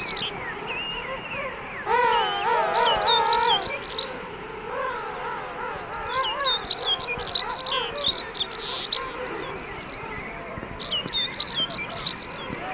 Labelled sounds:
South Georgia Pipit (Anthus antarcticus)
- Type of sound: song